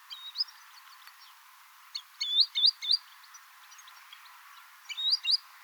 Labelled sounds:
Green Sandpiper (Tringa ochropus)
- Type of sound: flight call
- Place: Brandenburg (near Zehdenick), Brandenburg, Germany
- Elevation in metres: 50
- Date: 2017-04-08 18:00